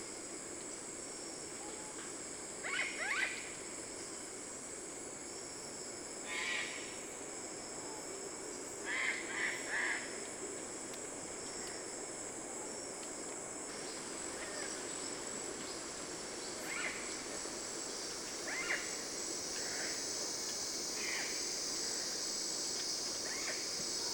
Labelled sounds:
Eclectus Parrot (Eclectus roratus)
- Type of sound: call